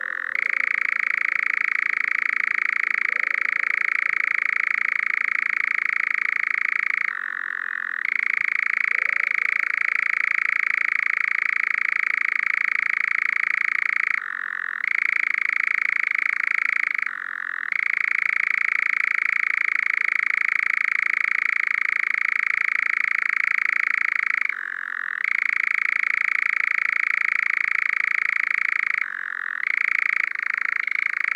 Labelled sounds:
European Nightjar (Caprimulgus europaeus)
- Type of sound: song
- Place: Penderi, Valles pagasts, Latvia
- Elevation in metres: 40
- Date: 2006-06-17 23:30